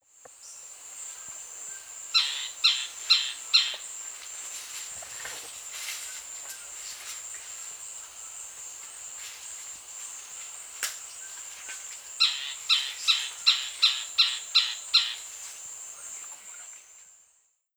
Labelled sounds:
Saffron-crested Tyrant-Manakin (Neopelma chrysocephalum)
- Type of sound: call
- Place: Mari Mari, Presidente Figueiredo, Amazonas, Brazil
- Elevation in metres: 160
- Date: 2019-03-28 14:00
- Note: Forest type campinarana, soil poor in nutrients